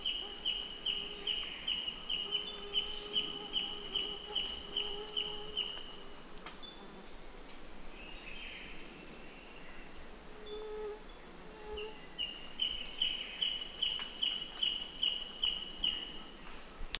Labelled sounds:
Bamboo Antshrike (Cymbilaimus sanctaemariae)
- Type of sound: song